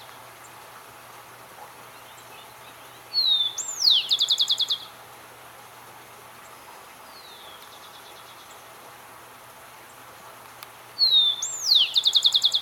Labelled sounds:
Rufous-collared Sparrow (Zonotrichia capensis)
- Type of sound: song